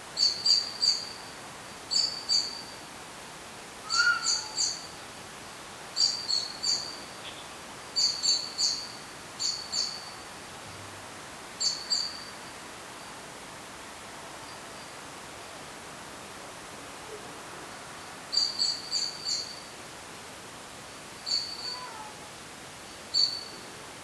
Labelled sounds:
Common Blackbird (Turdus merula)
- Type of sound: alarm call